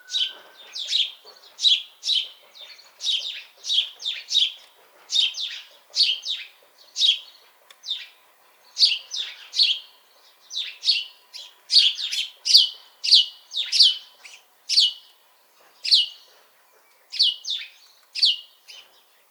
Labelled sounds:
House Sparrow (Passer domesticus)
- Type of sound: song